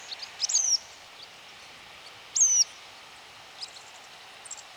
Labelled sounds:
Red-throated Pipit (Anthus cervinus)
- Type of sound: flight call
- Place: Arrondissement de Bastia (near Rogliano), Haute-Corse, Corsica, France
- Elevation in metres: 10
- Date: 2023-04-28 18:00